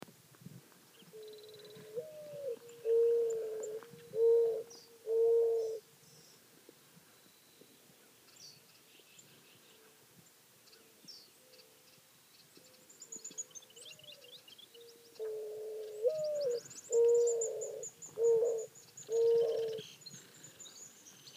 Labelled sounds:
Mourning Dove (Zenaida macroura)
- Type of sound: song
- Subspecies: marginella
- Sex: male
- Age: adult
- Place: Round Valley, Chiricahua Mountains, Cochise Co., Arizona, United States
- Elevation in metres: 1300
- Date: 2020-03-29 07:33
- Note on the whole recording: from an exposed perch on a side branch of a tree; first of two individuals recorded on this date